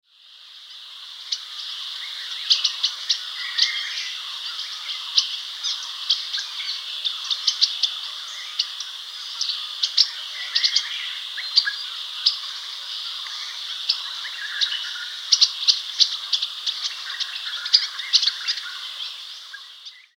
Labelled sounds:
Striated Yuhina (Staphida castaniceps)
- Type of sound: call
- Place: Doi Chiang Dao, Thailand
- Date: 2003-03-21